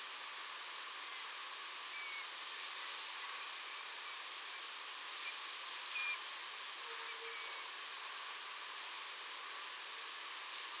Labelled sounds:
European Golden Plover (Pluvialis apricaria)
- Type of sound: nocturnal flight call
- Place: Premià de Mar, Spain
- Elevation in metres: 0
- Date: 2022-09-21 01:00